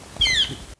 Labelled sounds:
Gilded Flicker (Colaptes chrysoides)
- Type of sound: call
- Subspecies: tenebrosus
- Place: El Fuerte, Sinaloa, Mexico
- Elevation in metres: 130
- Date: 2019-08-18 11:00